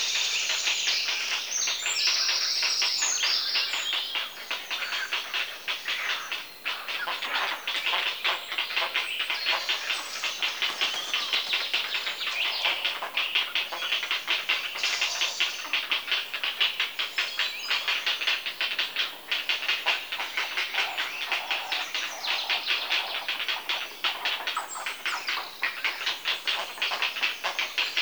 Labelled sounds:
Grey Heron (Ardea cinerea)